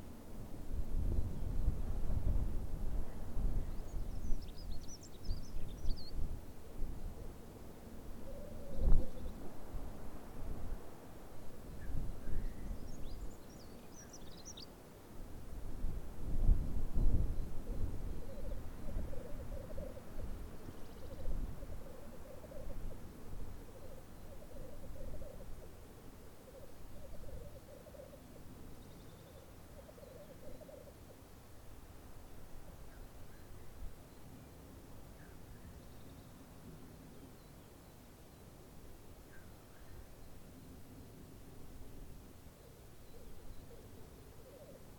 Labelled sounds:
Black Grouse (Lyrurus tetrix)
- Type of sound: song